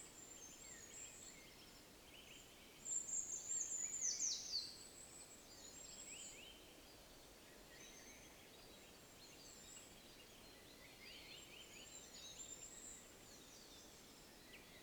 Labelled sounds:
Eurasian Treecreeper (Certhia familiaris)
- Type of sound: song